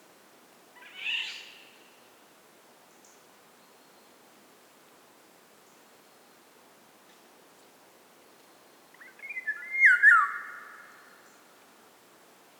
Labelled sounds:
Eurasian Golden Oriole (Oriolus oriolus)